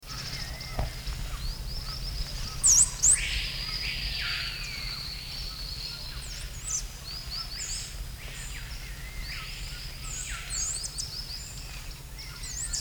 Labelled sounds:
Yellow-shouldered Grosbeak (Parkerthraustes humeralis)
- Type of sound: song
- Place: Mato Grosso; Rio Cristalino, near Cristalino Jungle Lodge, canopy tower, Brazil
- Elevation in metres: 240
- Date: 2004-05-23
- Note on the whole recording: Previously published on AVoCet as AV10122. Certainty: 100%. ID determined by: seen. GPS: Google Earth